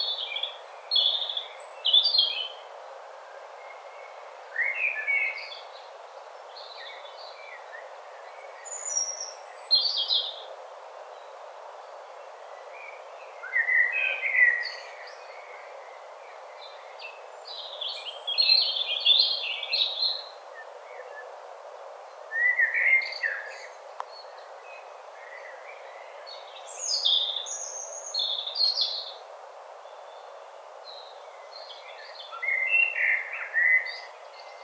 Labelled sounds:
European Robin (Erithacus rubecula)
- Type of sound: song